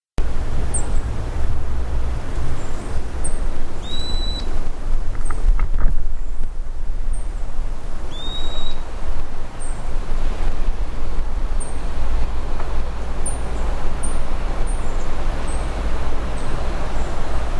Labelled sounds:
Southern Beardless Tyrannulet (Camptostoma obsoletum)
- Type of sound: song
- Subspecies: napaeum
- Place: Abary Creek, 65km SE Georgetown, Guyana
- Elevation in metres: 0
- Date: 2010-03-22 09:06